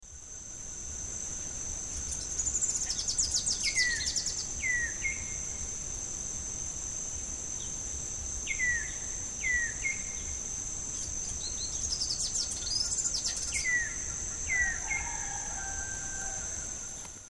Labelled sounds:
Olive-bellied Sunbird (Cinnyris chloropygius)
- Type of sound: song
- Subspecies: chloropygius
- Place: Forêt d'Ebogo, Nyong-et-So, Cameroon
- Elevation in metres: 650
- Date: 2012-12-16 10:30